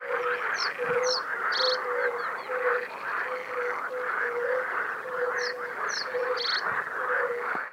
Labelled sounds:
Common Reed Bunting (Emberiza schoeniclus)
- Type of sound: song
- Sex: male
- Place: Biebrzański NP, Gmina Jaświły, Mońki County, Podlaskie Voivodeship, Poland
- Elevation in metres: 110
- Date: 2022-06-05 13:35
- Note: marshes along a river bank